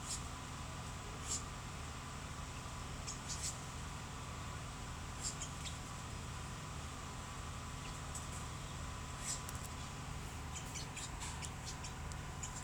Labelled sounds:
Compact Weaver (Ploceus superciliosus)